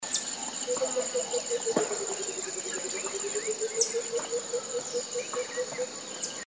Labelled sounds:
White-browed Coucal (Centropus superciliosus)
- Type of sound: call
- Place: Mundiyeghe, Nkhata Bay, Northern Region, Malawi
- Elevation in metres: 650
- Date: 2019-10-09 08:00